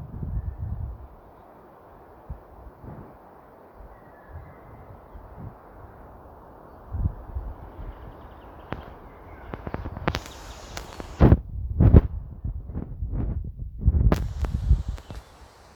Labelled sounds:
Eurasian Golden Oriole (Oriolus oriolus)
- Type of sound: song